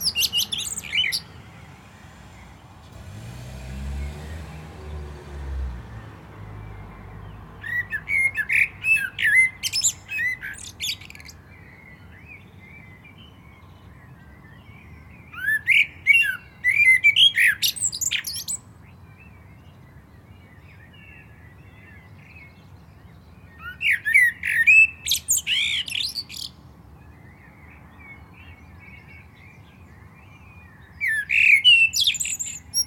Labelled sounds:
Common Blackbird (Turdus merula)
- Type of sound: song